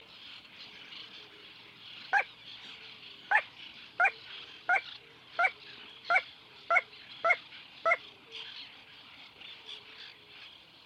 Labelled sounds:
Little Crake (Zapornia parva)
- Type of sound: call
- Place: Biebrza Marshes, Poland
- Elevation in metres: 110
- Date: 2009-05-08 08:50